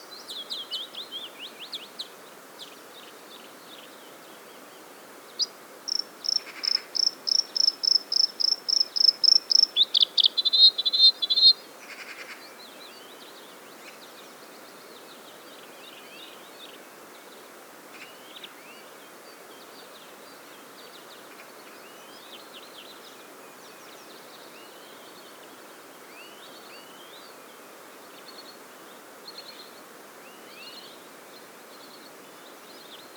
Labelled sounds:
Bluethroat (Luscinia svecica)
- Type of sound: song